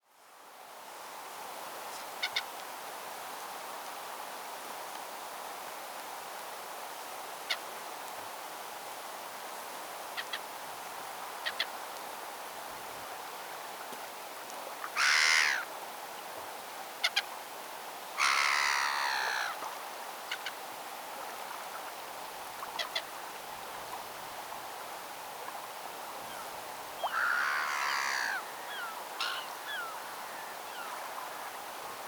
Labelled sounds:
Black-headed Gull (Chroicocephalus ridibundus)
- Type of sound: flight call
- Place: Paope, Hiiumaa vald, Hiiu County, Estonia
- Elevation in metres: 0
- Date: 2022-10-15 15:30